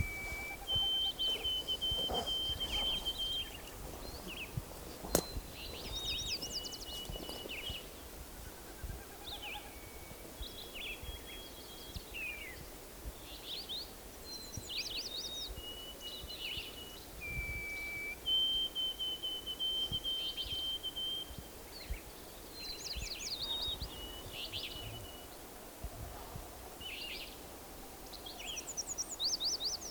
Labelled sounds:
White-throated Sparrow (Zonotrichia albicollis)
- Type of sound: song